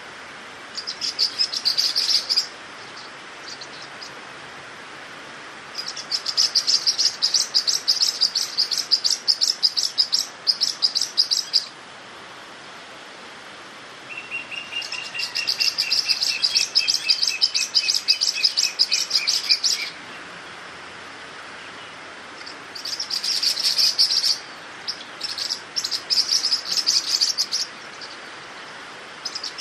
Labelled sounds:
Pacific Parrotlet (Forpus coelestis)
- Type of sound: song